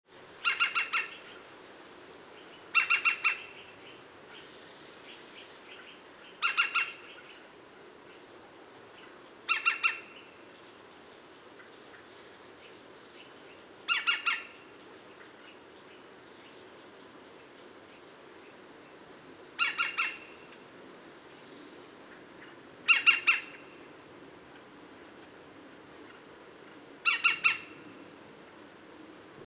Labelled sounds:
European Green Woodpecker (Picus viridis)
- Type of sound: alarm call
- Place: Källedalen, Fröstorp, Tibro, Västergötland, Sweden
- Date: 2010-07-19 13:42
- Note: Alarm for Common Buzzard